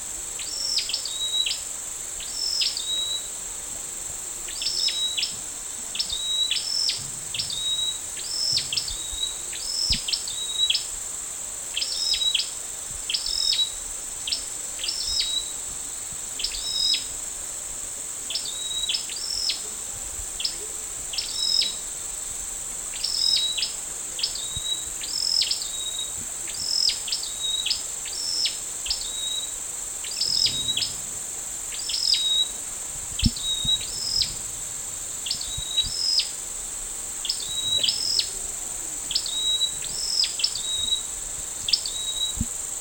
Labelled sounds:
Ashy Tailorbird (Orthotomus ruficeps)